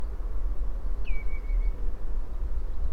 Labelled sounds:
Common Redshank (Tringa totanus)
- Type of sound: flight call
- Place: Rosslare Harbour, Wexford, County Wexford, Ireland
- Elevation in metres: 20
- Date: 2022-07-11 03:30